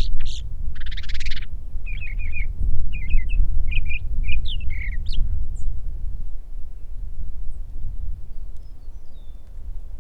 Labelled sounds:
Northern Mockingbird (Mimus polyglottos)
- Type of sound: song